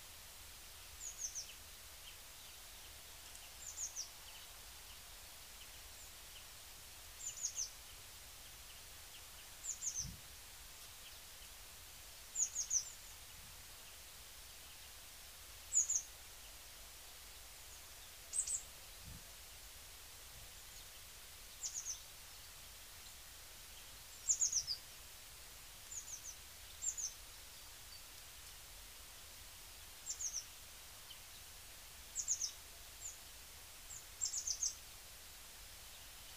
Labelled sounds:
Eurasian Blue Tit (Cyanistes caeruleus)